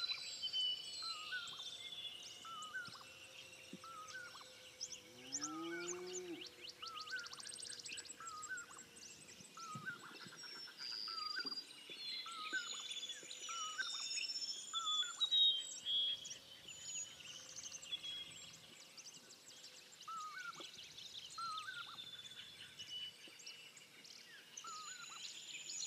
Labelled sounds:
Common Poorwill (Phalaenoptilus nuttallii)
- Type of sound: song